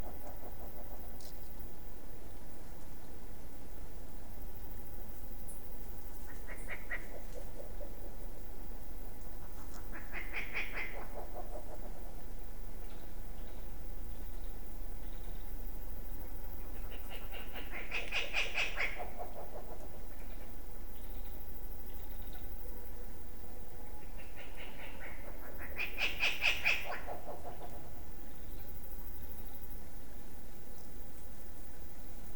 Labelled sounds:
Rufous-legged Owl (Strix rufipes)
- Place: Estancilla, Valdivia, Chile
- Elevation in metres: 10
- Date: 2024-02-03 00:00
- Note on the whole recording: Passive acoustic monitoring